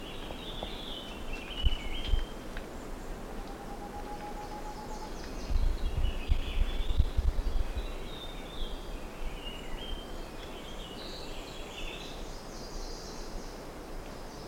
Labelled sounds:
Moustached Antpitta (Grallaria alleni)
- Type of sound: song
- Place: Huila, San Agustín, Reserva Los Yalcones, Cerca a la casa de la Reserva, Colombia
- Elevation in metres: 2500
- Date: 2005-08-17 10:23